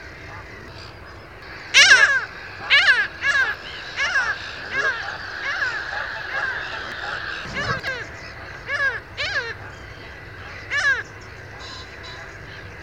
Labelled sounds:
Mediterranean Gull (Ichthyaetus melanocephalus)
- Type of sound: call
- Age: adult
- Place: Haastrecht, Vlist, South Holland, Netherlands
- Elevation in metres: 0
- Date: 2022-04-18 09:15